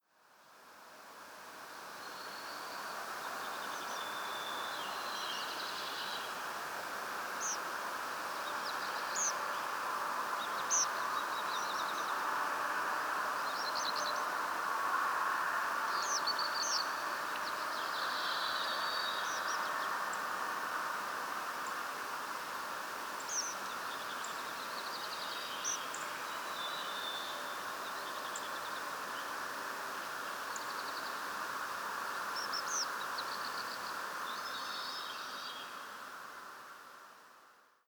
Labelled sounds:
Tree Pipit (Anthus trivialis)
- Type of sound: nocturnal flight call
- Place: Tarnos, Landes, Nouvelle-Aquitaine, France
- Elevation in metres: 40
- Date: 2021-04-19 05:52